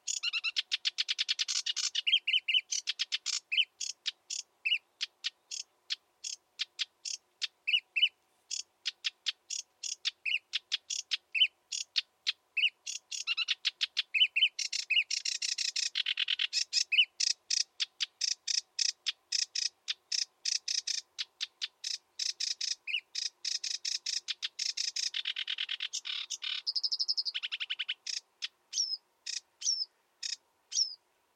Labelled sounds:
Sedge Warbler (Acrocephalus schoenobaenus)
- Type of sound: song